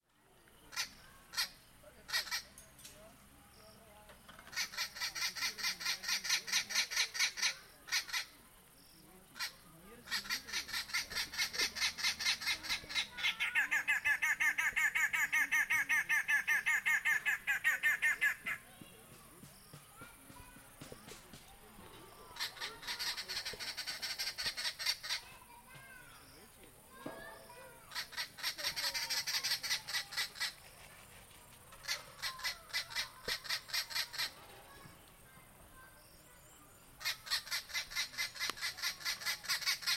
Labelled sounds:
Arrow-marked Babbler (Turdoides jardineii)
- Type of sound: call
- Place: Kruger Park (near Kruger National Park), Mopani, Limpopo, South Africa
- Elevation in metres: 300
- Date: 2017-04-03 18:00
- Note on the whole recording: Two calling at dusk from low trees in campsite and later seen flying across track